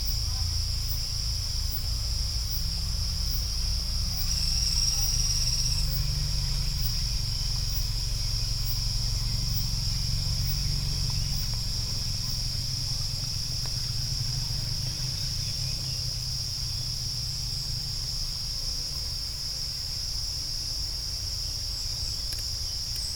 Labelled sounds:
Philippine Pygmy Woodpecker (Yungipicus maculatus)
- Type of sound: call